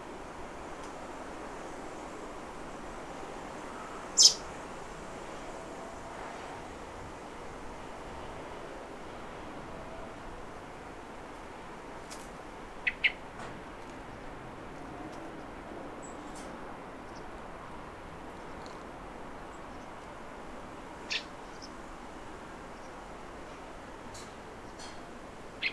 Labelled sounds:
Common Blackbird (Turdus merula)